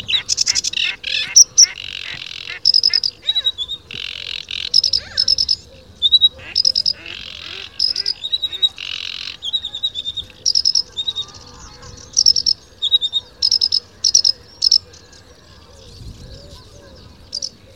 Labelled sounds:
Sedge Warbler (Acrocephalus schoenobaenus)
- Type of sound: song